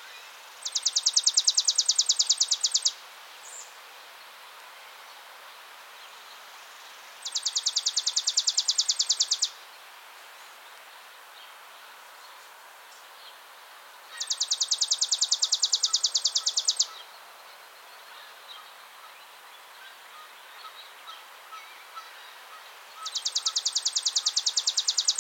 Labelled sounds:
Chipping Sparrow (Spizella passerina)
- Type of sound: song